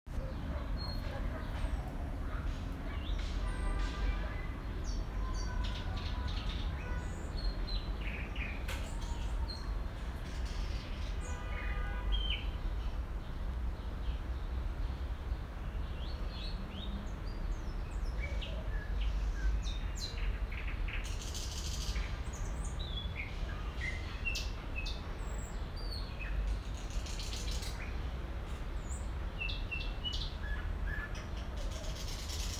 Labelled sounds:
Thrush Nightingale (Luscinia luscinia)
- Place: İstanbul, Beşiktaş, İstanbul, Turkey
- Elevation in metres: 10
- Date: 2023-05-05 19:00
- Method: in the hand
- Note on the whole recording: Cuold you please identify this guest in my garden?